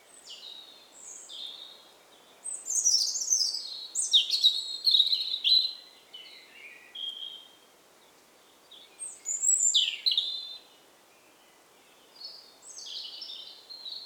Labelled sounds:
European Robin (Erithacus rubecula)